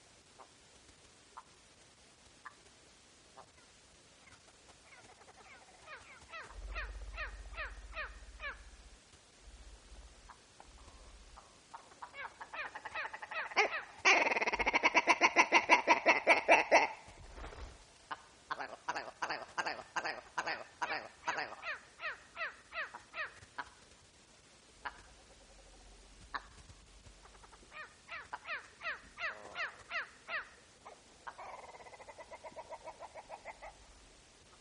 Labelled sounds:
Willow Ptarmigan (Lagopus lagopus)
- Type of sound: call